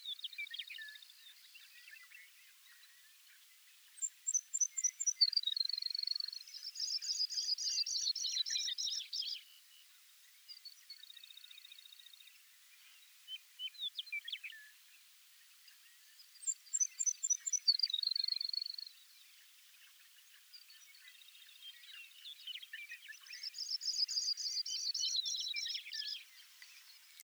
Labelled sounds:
Sprague's Pipit (Anthus spragueii)
- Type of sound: flight song